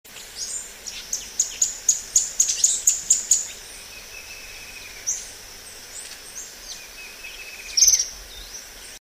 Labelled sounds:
Ochre-breasted Foliage-gleaner (Anabacerthia lichtensteini)
- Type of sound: call
- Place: RPPN Chácara Edith, Brusque, Santa Catarina, Brazil
- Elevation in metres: 30
- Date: 2011-04-17 8:00